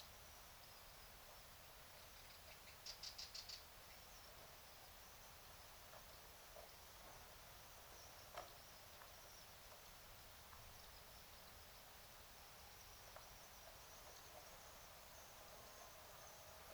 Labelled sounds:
White-rumped Swift (Apus caffer)
- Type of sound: begging call